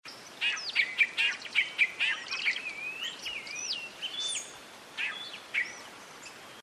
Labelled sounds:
Long-tailed Mockingbird (Mimus longicaudatus)
- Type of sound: call
- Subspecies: albogriseus
- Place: Carretera Limón - La Victoria, Macará, Loja, Ecuador
- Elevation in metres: 950
- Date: 2011-11-18 07:30
- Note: The same bird of XC152384 singing another type of song